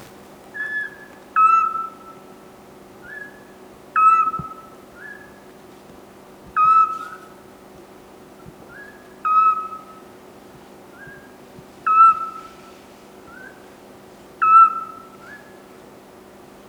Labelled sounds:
Eurasian Scops Owl (Otus scops)
- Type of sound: song
- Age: adult
- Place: Beyşehir, Konya, Turkey
- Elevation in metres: 1100
- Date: 2023-05-06 21:30